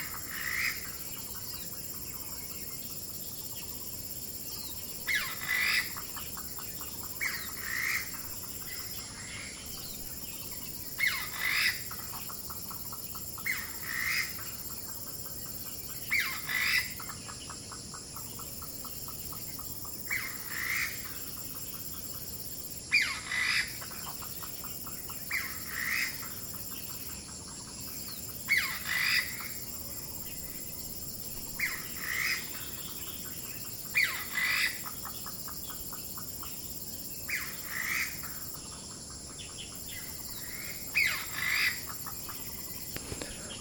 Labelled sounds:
Taiwan Bamboo Partridge (Bambusicola sonorivox)
- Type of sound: call